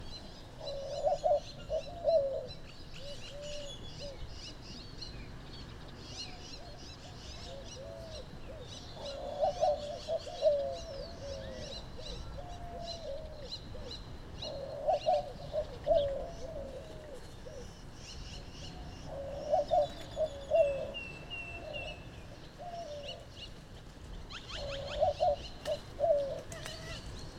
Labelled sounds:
White-winged Dove (Zenaida asiatica)
- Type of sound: song
- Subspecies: mearnsi
- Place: Cerca de Maviri, Ahome, Sinaloa, Mexico
- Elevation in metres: 0
- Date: 2020-07-04 09:30